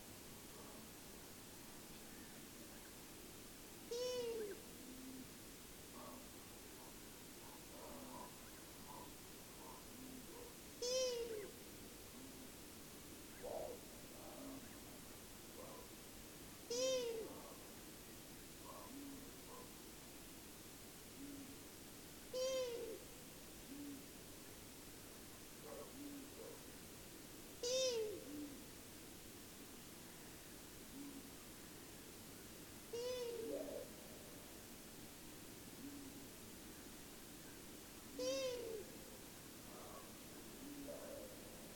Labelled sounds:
Long-eared Owl (Asio otus)